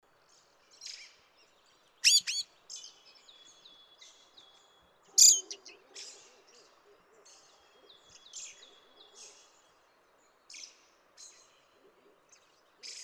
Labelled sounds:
Red-throated Thrush (Turdus ruficollis)
- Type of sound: song
- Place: Ider Gol, Mongolia
- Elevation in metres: 2230
- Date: 2013-05-25 04:52